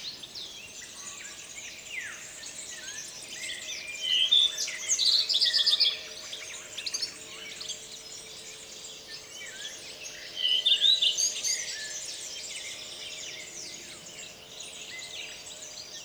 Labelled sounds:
Common Redstart (Phoenicurus phoenicurus)
- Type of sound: song